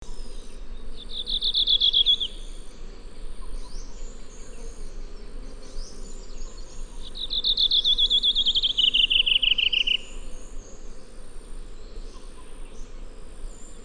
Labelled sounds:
Stripe-throated Jery (Neomixis striatigula)
- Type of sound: song
- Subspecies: striatigula
- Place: Moramanga, Toamasina, Madagascar
- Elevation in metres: 950
- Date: 2010-11-20 10:00